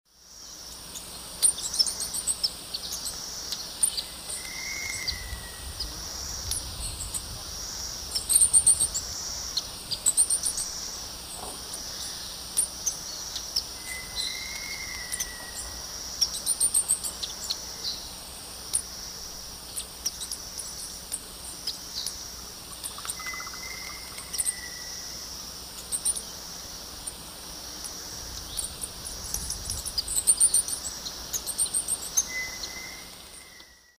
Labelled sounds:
Opal-crowned Tanager (Tangara callophrys)
- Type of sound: call, song
- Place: Sucumbíos: 'La Selva Jungle Lodge', n bank Río Napo, Ecuador
- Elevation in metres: 220